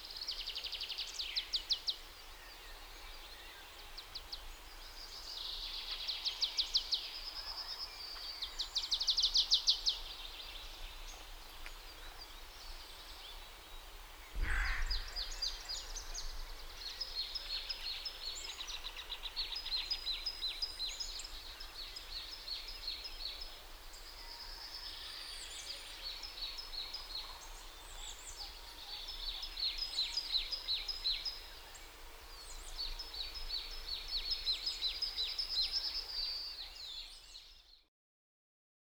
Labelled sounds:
Marsh Tit (Poecile palustris)